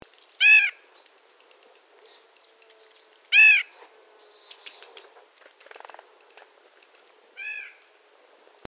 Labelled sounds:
White-breasted Nuthatch (Sitta carolinensis)
- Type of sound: call
- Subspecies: aculeata
- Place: Mount Pinos, Kern Co., California, United States
- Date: 2009-01-07 11:00